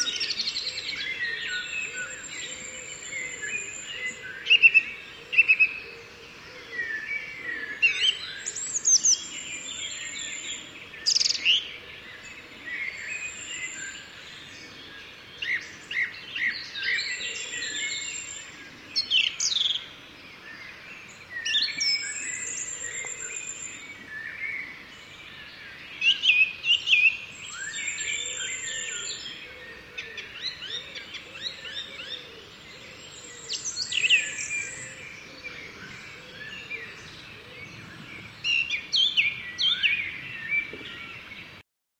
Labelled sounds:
Song Thrush (Turdus philomelos)
- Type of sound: call